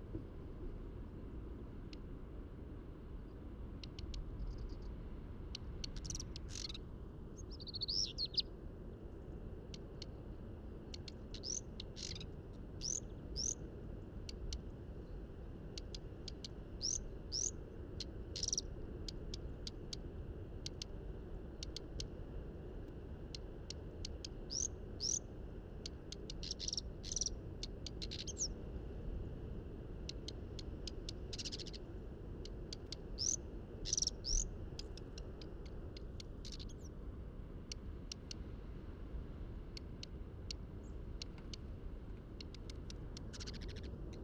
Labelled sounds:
Black Redstart (Phoenicurus ochruros)